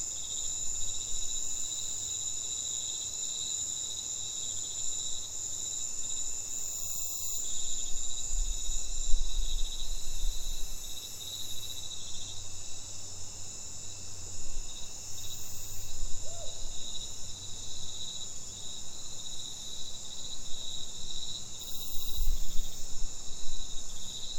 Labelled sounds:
Black-and-white Owl (Strix nigrolineata)
- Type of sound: call